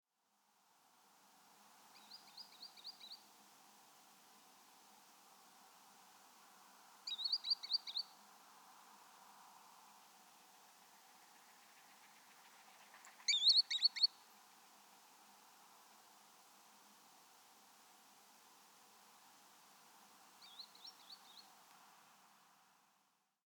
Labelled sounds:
Green Sandpiper (Tringa ochropus)
- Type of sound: nocturnal flight call
- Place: Panazol, Haute-Vienne, Nouvelle-Aquitaine, France
- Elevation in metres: 300
- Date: 2021-07-30 02:35